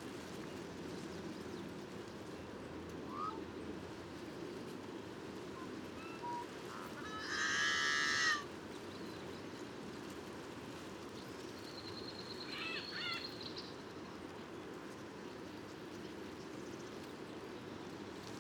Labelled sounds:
Yellow-headed Blackbird (Xanthocephalus xanthocephalus)